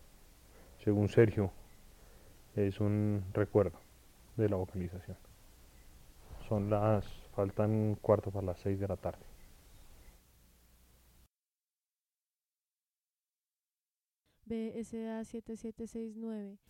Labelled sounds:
Tourmaline Sunangel (Heliangelus exortis)
- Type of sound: call